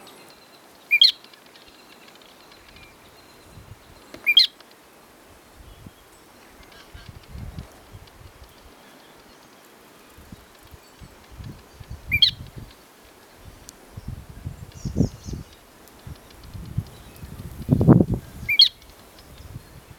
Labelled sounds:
New Zealand Fernbird (Poodytes punctatus)
- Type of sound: call
- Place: Whangaparaoa, Auckland, Auckland, New Zealand
- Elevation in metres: 40
- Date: 2015-12-18 13:30
- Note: 2 birds in 1 bush. One was calling for a minute (the one you hear in the recording) and although I am not sure, but I believe the other one was making a continuous weird sound (which you can hear also in the recording) which isn't very clear to hear